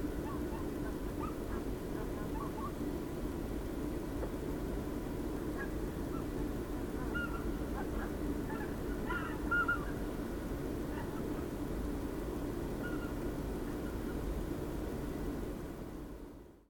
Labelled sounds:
Greater White-fronted Goose (Anser albifrons)
- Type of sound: nocturnal flight call